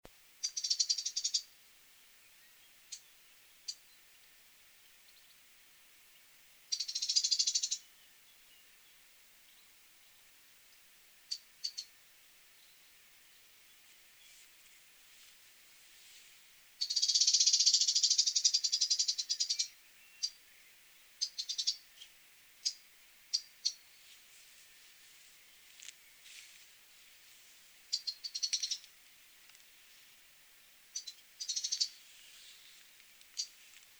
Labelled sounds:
Cetti's Warbler (Cettia cetti)
- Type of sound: alarm call
- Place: Sorgenti del Tione (Verona), Italy
- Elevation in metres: 130
- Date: 2014-04-12 11:00